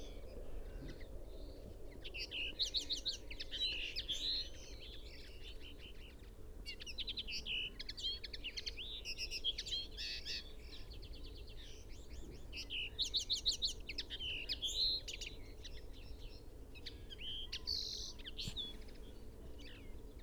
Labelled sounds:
Common Linnet (Linaria cannabina)
- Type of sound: call, song
- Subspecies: cannabina
- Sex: male
- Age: adult
- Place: Ryedale District (near West Lutton), North Yorkshire, England, United Kingdom
- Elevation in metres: 80
- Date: 2023-03-27 06:59
- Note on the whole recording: Linnet song ... call ... not edited ... background noise